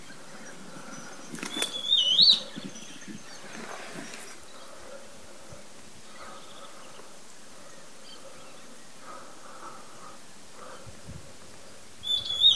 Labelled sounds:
Stripe-backed Antbird (Myrmorchilus strigilatus)
- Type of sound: song
- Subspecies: strigilatus
- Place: Turmalina, Minas Gerais, Brazil
- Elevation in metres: 500
- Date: 2018-08-11 06:30